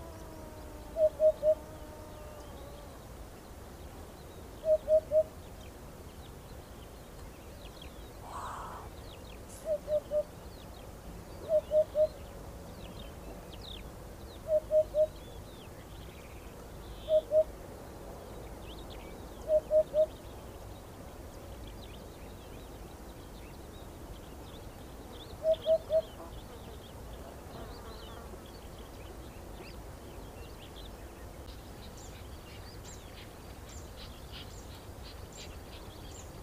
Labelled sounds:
Eurasian Hoopoe (Upupa epops)
- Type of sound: song